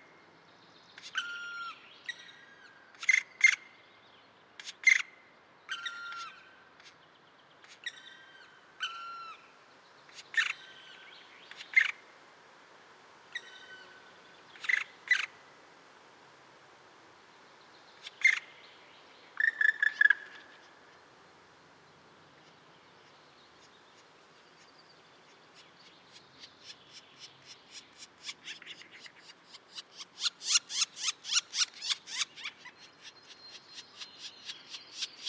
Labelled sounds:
Black Woodpecker (Dryocopus martius)